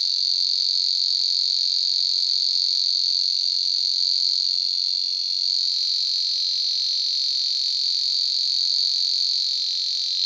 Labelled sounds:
Savi's Warbler (Locustella luscinioides)